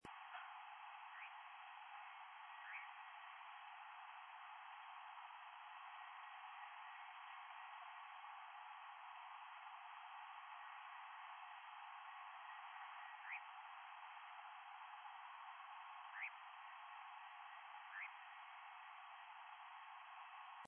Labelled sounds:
European Nightjar (Caprimulgus europaeus)
- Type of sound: flight call
- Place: Pó, Bombarral, Leiria, Portugal
- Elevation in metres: 40
- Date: 2018-09-01 23:30